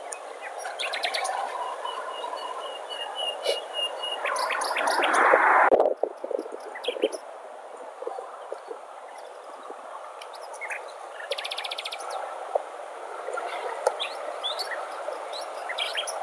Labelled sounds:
Common Nightingale (Luscinia megarhynchos)
- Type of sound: song